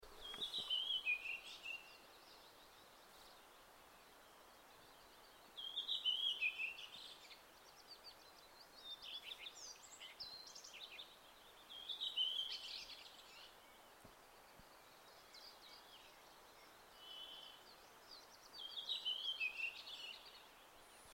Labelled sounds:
Redwing (Turdus iliacus)
- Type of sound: song
- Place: Ammarnas, Swedish Lapland, Sweden
- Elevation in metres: 608
- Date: 2009-06-20 05:02